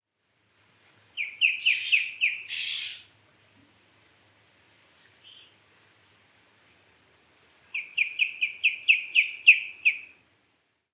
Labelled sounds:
Western Osprey (Pandion haliaetus)
- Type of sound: call
- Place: Bådahällan, Umeå Municipality, Västerbotten County, Sweden
- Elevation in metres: 0
- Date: 2023-04-29 06:00